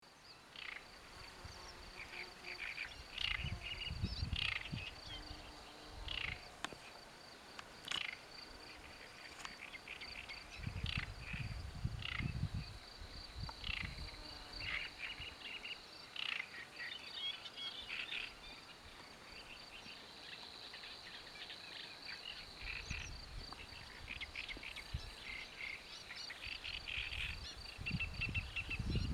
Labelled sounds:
Great Reed Warbler (Acrocephalus arundinaceus)
- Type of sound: song
- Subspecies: arundinaceus
- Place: Toky, Pidvolochys'kyi district, Ternopil's'ka oblast, Ukraine
- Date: 2020-06-07 20:31